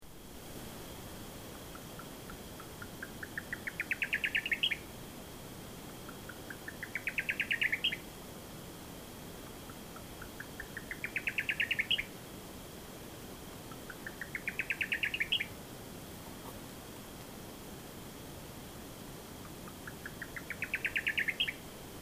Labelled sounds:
Buff-collared Nightjar (Antrostomus ridgwayi)
- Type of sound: song
- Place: Coronado National Forest (near Green Valley), Pima, Arizona, United States
- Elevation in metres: 1300
- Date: 2013-05-26 21:14